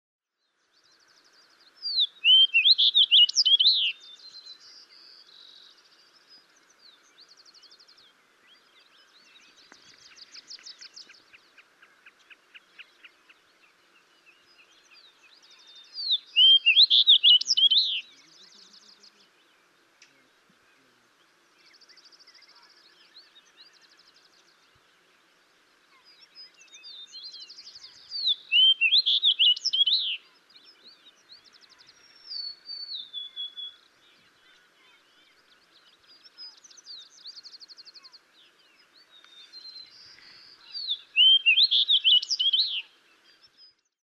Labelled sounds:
Red Fox Sparrow (Passerella iliaca)
- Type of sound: song
- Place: Kougarok road, Nome, Alaska, United States
- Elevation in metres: 40
- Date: 2016-05-31 09:30